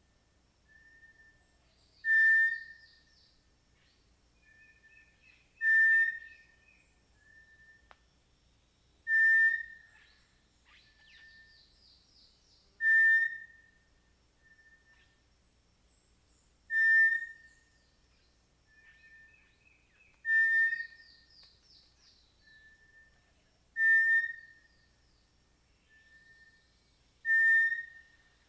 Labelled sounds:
Cinereous Tinamou (Crypturellus cinereus)
- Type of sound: song